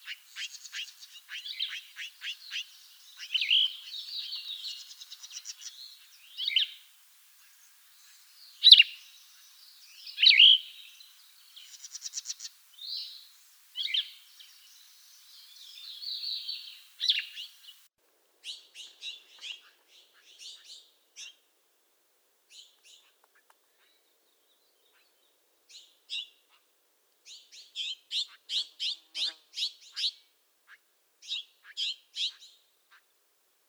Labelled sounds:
Mexican Jay (Aphelocoma wollweberi)
- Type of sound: call